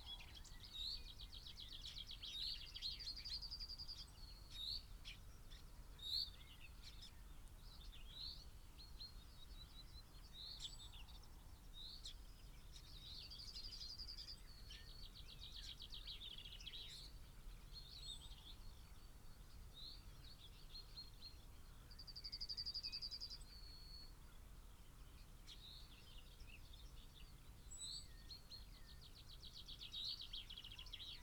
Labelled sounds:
Common Whitethroat (Curruca communis)
- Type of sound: song